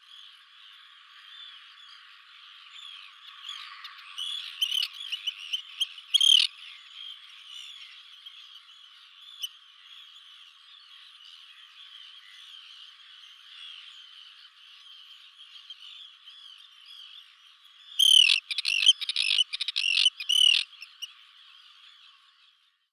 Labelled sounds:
Arctic Tern (Sterna paradisaea)
- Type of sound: call